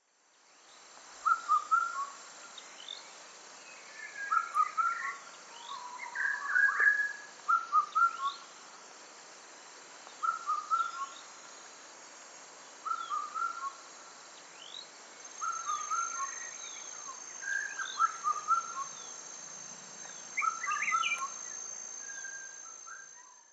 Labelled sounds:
Indian Cuckoo (Cuculus micropterus)
- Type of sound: song
- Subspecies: micropterus
- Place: Phahom slope forest, Vientiane Province, Laos
- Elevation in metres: 900
- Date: 2022-05-02 10:00